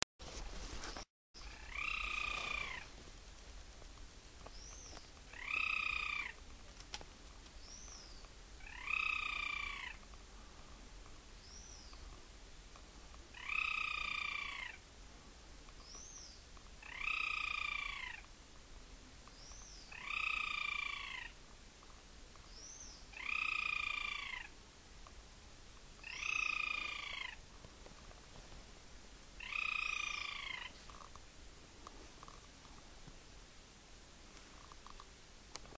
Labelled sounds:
Pale-bellied Tapaculo (Scytalopus griseicollis)
- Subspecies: gilesi
- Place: Alto Cantagallos, San Vicente, Yariguies, Santander, 06°49’N, 73°22, Colombia
- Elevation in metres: 2400